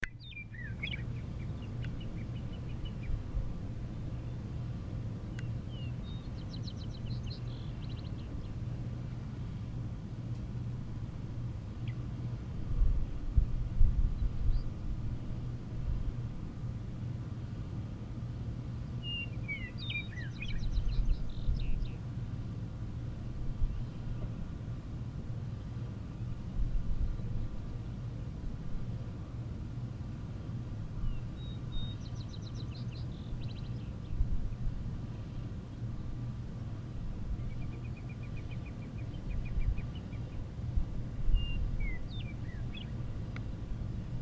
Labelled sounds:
Western Meadowlark (Sturnella neglecta)
- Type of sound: song
- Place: Kevin Rim, Toole County, Montana, United States
- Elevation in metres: 1200
- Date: 2015-07-11 05:51